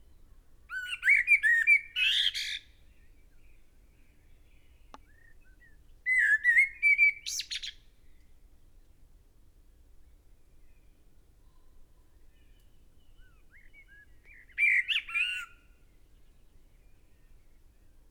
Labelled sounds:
Common Blackbird (Turdus merula)
- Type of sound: song